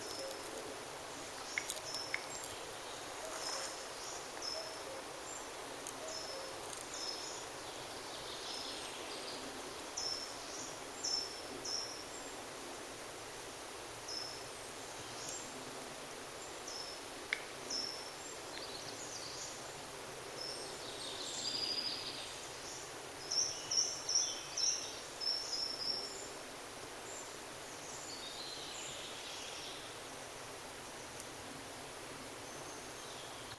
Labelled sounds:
Short-toed Treecreeper (Certhia brachydactyla)
- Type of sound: call